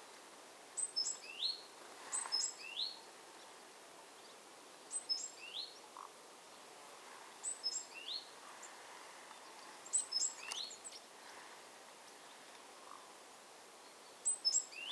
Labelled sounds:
Great Tit (Parus major)